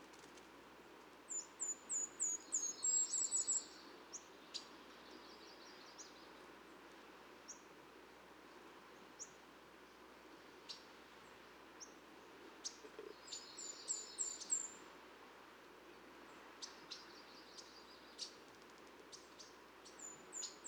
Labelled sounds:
Golden-crowned Kinglet (Regulus satrapa)
- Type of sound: song